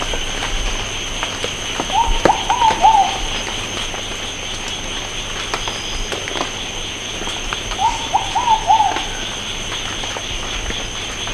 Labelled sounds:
Ruddy Pigeon (Patagioenas subvinacea)
- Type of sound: song
- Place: Bilsa Research Station, Ecuador
- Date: 2002-10-10 09:15
- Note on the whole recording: Habitat: Evergreen foothill forest. Ref: EC05B359